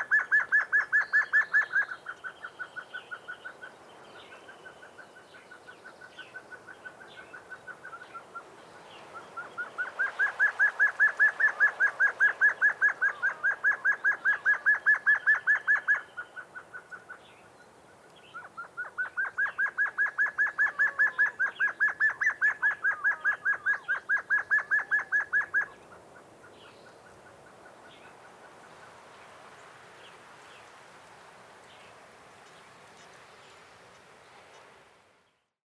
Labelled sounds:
Mountain Quail (Oreortyx pictus)
- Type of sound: call